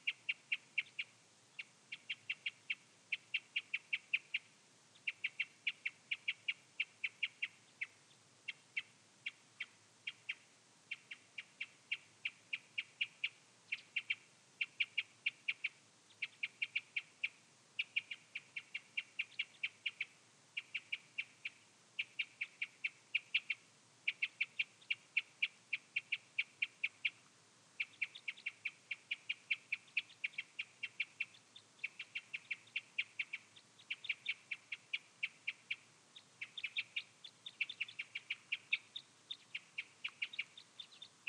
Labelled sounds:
Parrot Crossbill (Loxia pytyopsittacus)